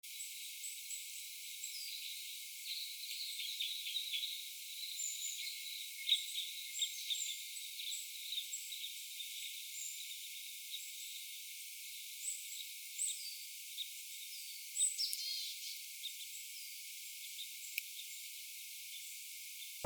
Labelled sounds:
Red Crossbill (Loxia curvirostra)
- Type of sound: call
- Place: Urzhumskoye lesnichestvo, Zvenigovsky District, Mari El Republic, Russian Federation
- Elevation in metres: 70
- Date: 2014-11-09 10:30